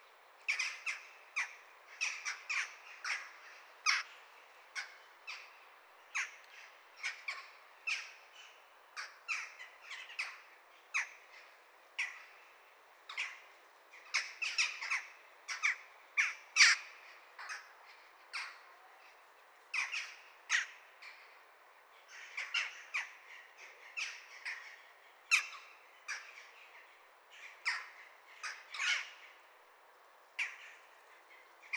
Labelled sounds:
Western Jackdaw (Coloeus monedula)
- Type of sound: call